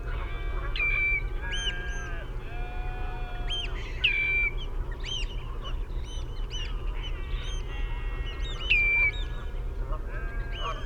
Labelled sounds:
Canada Goose (Branta canadensis)
- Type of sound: call